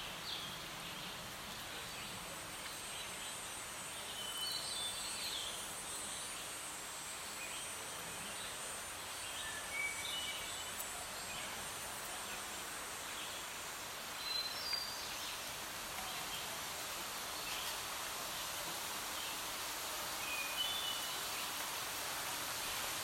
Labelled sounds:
Hermit Thrush (Catharus guttatus)
- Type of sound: song